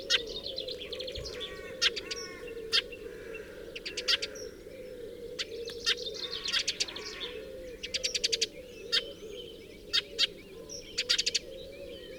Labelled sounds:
Eurasian Tree Sparrow (Passer montanus)
- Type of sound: call